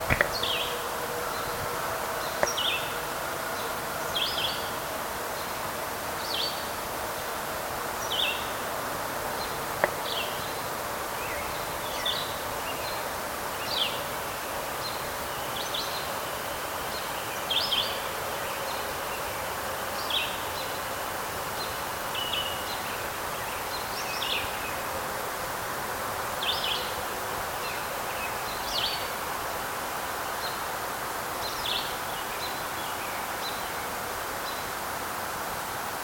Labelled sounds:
Red-eyed Vireo (Vireo olivaceus)
- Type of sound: song
- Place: New Jersey (near Mountainside), Union County, New Jersey, United States
- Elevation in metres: 100
- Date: 2020-05-08 07:30